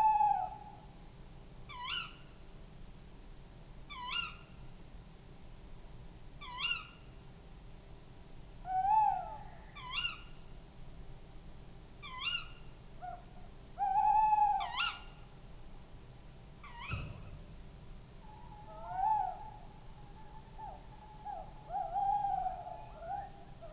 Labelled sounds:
Tawny Owl (Strix aluco)